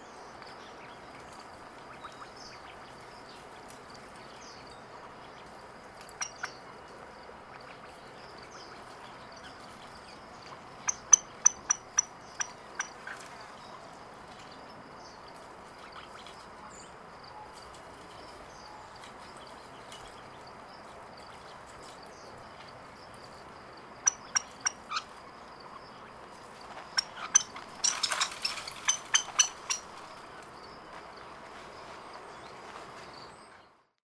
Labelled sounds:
Gambel's Quail (Callipepla gambelii)
- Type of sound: call